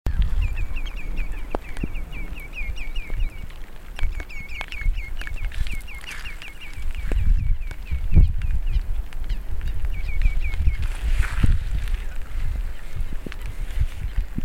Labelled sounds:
Common Greenshank (Tringa nebularia)
- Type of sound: flight call
- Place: Rapperswil-Jona, See-Gaster, Sankt Gallen, Switzerland
- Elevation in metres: 400
- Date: 2016-04-18 19:00
- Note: Group of eight birds